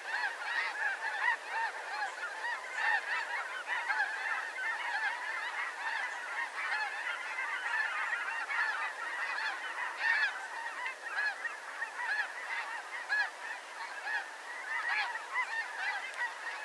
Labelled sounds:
Snow Goose (Anser caerulescens)
- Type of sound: call